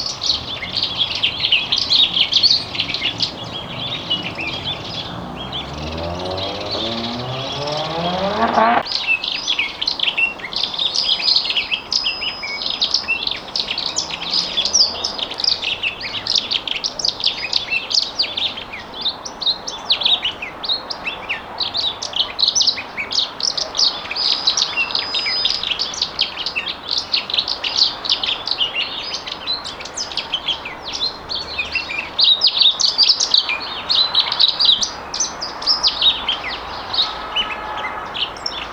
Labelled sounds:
Orange River White-eye (Zosterops pallidus)
- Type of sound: song